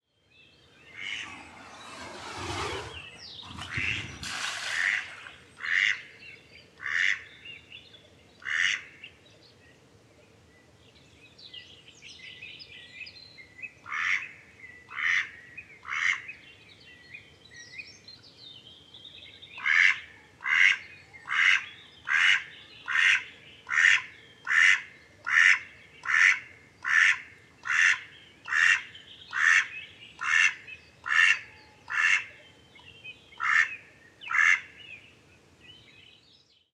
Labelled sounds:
Mallard (Anas platyrhynchos)
- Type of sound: call
- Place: Kråkenvägen, Nordmaling Municipality, Västerbotten County, Sweden
- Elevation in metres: 10
- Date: 2023-05-05 05:00